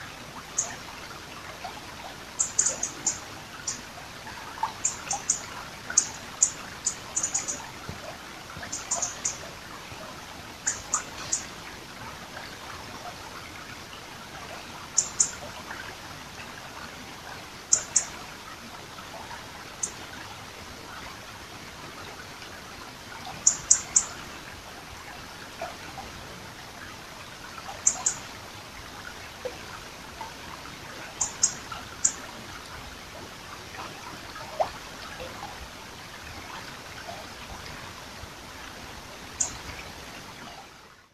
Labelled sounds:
European Robin (Erithacus rubecula)
- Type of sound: call